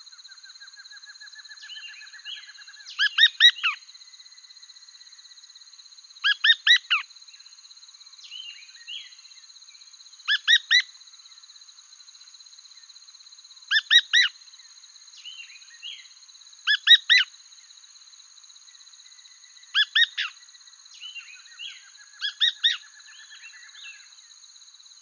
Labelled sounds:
Rufous-breasted Spinetail (Synallaxis erythrothorax)
- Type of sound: song